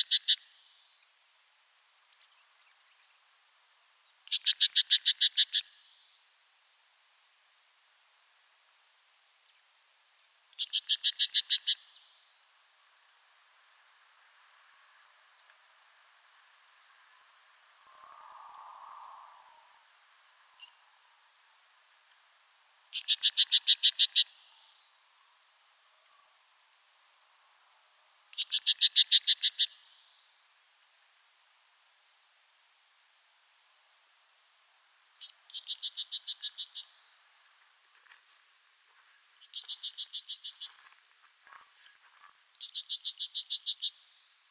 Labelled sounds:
Black-tailed Gnatcatcher (Polioptila melanura)
- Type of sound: song